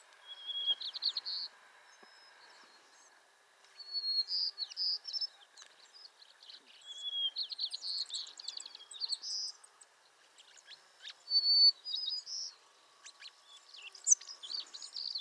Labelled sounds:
White-crowned Sparrow (Zonotrichia leucophrys)